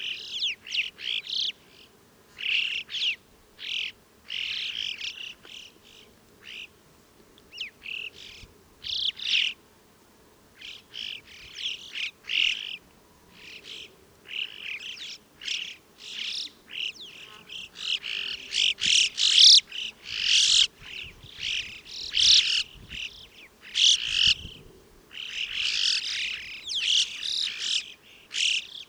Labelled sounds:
Alpine Chough (Pyrrhocorax graculus)
- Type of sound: call